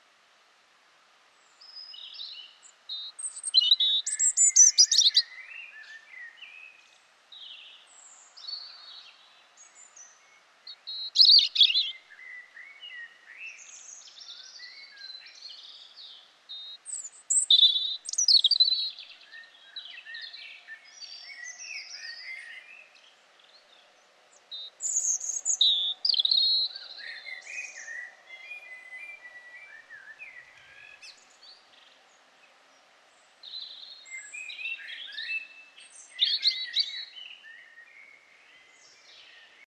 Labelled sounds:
European Robin (Erithacus rubecula)
- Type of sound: song